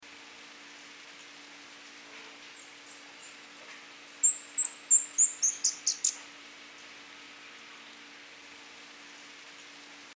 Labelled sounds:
Cinnamon Hummingbird (Amazilia rutila)
- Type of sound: song
- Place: Carara NP (River trail), Puntarenas, Costa Rica
- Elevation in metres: 20
- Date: 2019-02-10